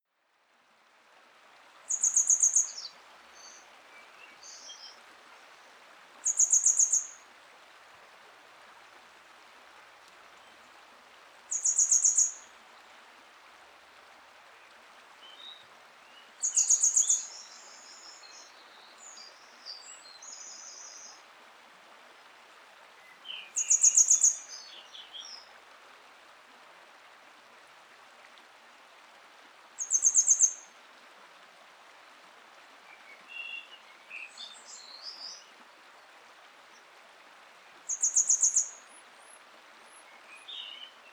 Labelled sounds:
Grey Wagtail (Motacilla cinerea)
- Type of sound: song
- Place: Detmold, Lippe, Nordrhein-Westfalen, Germany
- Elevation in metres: 140
- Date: 2017-05-24 16:01